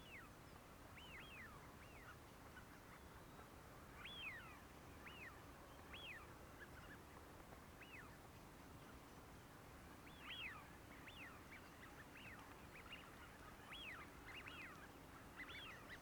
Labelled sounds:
Eurasian Wigeon (Mareca penelope)
- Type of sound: call